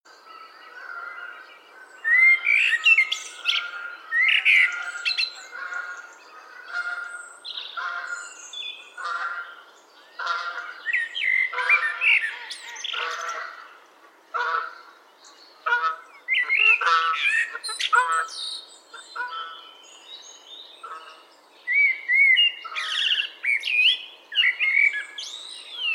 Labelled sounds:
Common Blackbird (Turdus merula)
- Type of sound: song
- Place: Geel, Antwerpen, Vlaanderen, Belgium
- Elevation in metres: 20
- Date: 2021-03-05 19:55